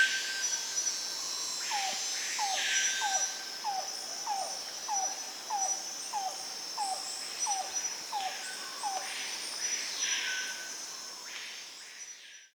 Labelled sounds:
Pearly-breasted Cuckoo (Coccyzus euleri)
- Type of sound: song